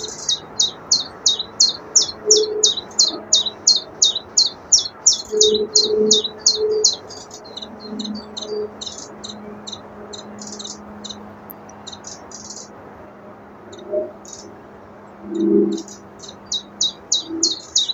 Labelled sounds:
Common Chiffchaff (Phylloscopus collybita)
- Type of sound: song